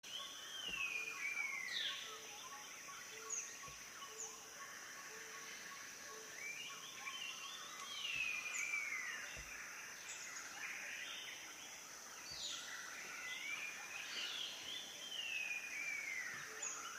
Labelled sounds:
Honeyguide Greenbul (Baeopogon indicator)
- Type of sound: song
- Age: adult
- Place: Quitende, Quitexe, Uíge Province, Angola
- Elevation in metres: 650
- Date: 2019-09-24 09:00